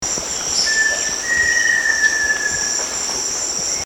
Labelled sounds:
Black-faced Antthrush (Formicarius analis)
- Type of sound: song
- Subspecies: analis
- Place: Rio Chandless - Parque Estadual Chandless, Manoel Urbano - Acre, Brazil
- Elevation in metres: 180
- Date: 2019-05-07 06:30